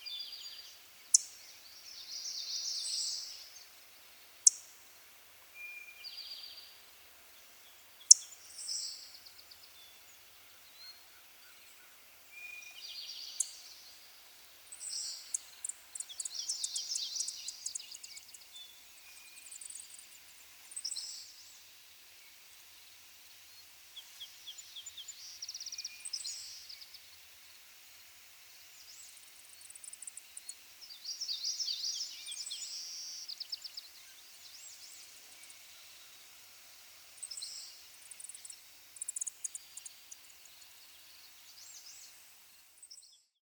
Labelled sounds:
Field Sparrow (Spizella pusilla)
- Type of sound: call